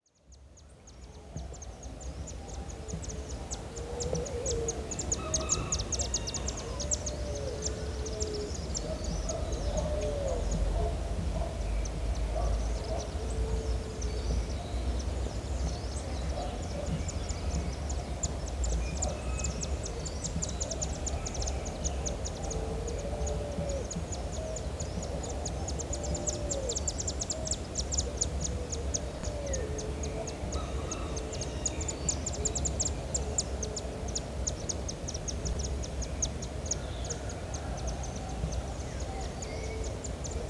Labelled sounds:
Sick's Swift (Chaetura meridionalis)
- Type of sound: call, flight call
- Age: adult
- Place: Zoológico Municipal de Guarulhos, Guarulhos, São Paulo, Brazil
- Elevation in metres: 750
- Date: 2020-09-09 06:12
- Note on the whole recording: Recorded with cellphone and homemade parabolic. Five individuals foraging aerial insects